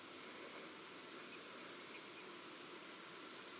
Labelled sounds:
Water Rail (Rallus aquaticus)
- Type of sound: nocturnal flight call
- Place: La Chapelle-Vendômoise, Loir-et-Cher, Centre-Val de Loire, France
- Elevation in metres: 120
- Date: 2021-02-28 02:00
- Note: Some kind of sandpiper?